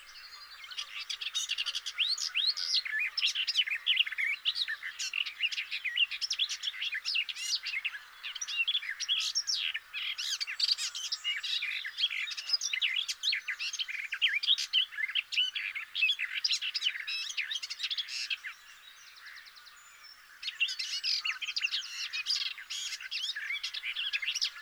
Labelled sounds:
Garden Warbler (Sylvia borin)
- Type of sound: song